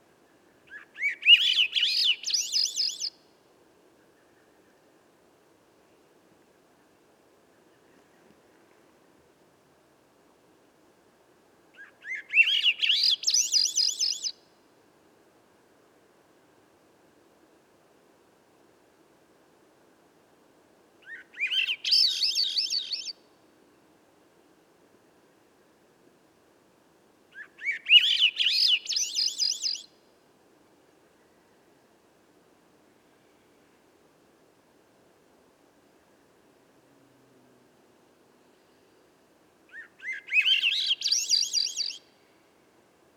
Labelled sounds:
Swainson's Thrush (Catharus ustulatus)
- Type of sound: song